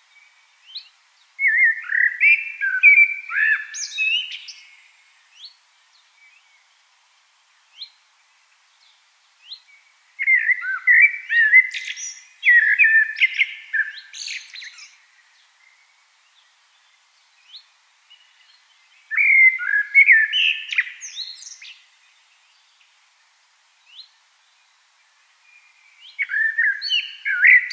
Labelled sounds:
Common Blackbird (Turdus merula)
- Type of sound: song